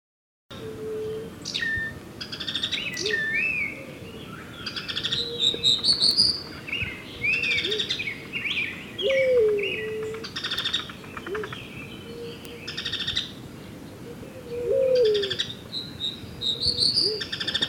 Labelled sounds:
Black-and-white Tanager (Conothraupis speculigera)
- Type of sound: song
- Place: Loja: Tambo Negro 10 km E Macará, Ecuador
- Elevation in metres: 650
- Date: 1991-03-09 07:38